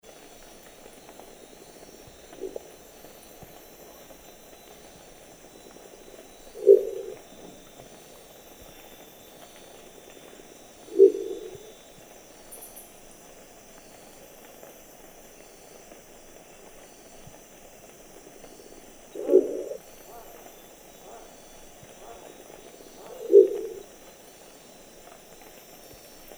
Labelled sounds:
Crested Owl (Lophostrix cristata)
- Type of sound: canto
- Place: Acampamento do IFT - M1, Paragominas-PA, Pará, Brazil
- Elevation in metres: 159
- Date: 2017-04-10 19:25
- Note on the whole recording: habitat:Amazônia - Centro Belém; recorder:Sony PCM-M10; microphone:Sennheiser ME-066; volume setting:7.; weather:Estrelado